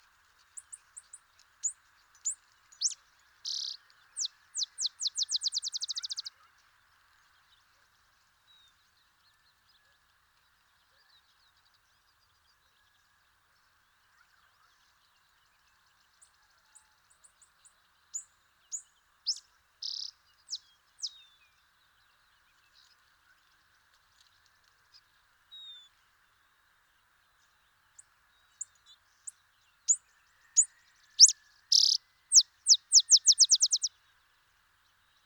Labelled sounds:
Botteri's Sparrow (Peucaea botterii)
- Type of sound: song
- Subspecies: botterii
- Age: adult
- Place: MX - Oaxaca - SAn Agustin Etla viejo camino a San Pablo, Mexico
- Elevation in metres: 1700
- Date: 2020-07-16 07:00
- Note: Wildtronics mono amplified, Tascam DR05. Normalized -10db, aufilter in low frequency. Perch on Huizache tree